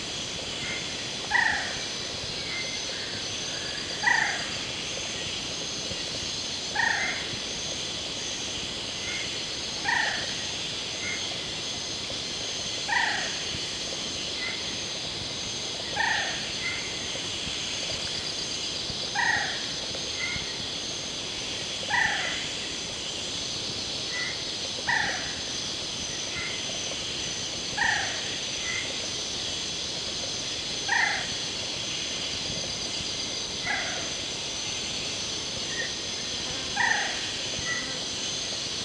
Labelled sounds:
Malayan Banded Pitta (Hydrornis irena)
- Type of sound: alarm call
- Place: Khao Ka Chong Water Fall (near ตำบล ช่อง), อำเภอ นาโยง, ตรัง, Thailand
- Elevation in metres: 70
- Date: 1984-06-18 11:30